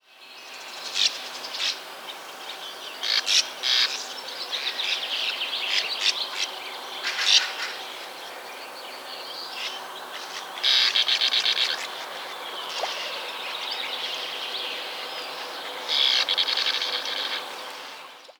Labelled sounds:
Sand Martin (Riparia riparia)
- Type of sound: call
- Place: Kirkonkylä, Vaala, Kainuu, Finland
- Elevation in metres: 120
- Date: 2022-05-27 05:40
- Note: Colony under railway bridge